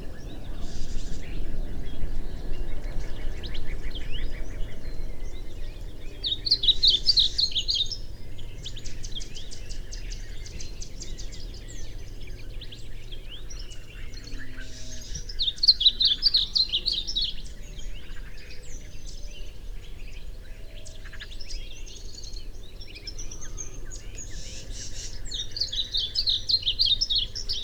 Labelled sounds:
Varied Bunting (Passerina versicolor)
- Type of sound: song